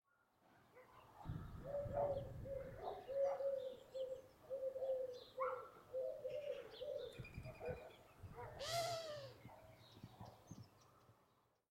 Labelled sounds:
Eurasian Collared Dove (Streptopelia decaocto)
- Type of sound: call, song
- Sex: female, male
- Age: adult
- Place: Alvega e Concavada (near Concavada), Abrantes, Santarém, Portugal
- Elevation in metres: 100
- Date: 2021-02-18 16:00